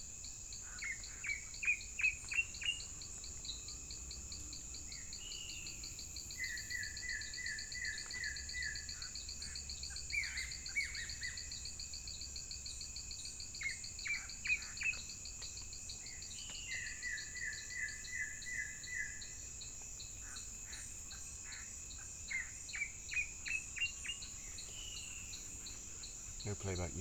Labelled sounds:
Black Antbird (Cercomacroides serva)
- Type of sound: song